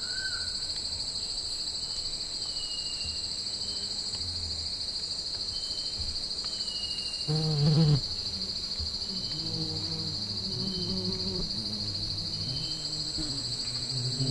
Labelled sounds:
Fasciated Antshrike (Cymbilaimus lineatus)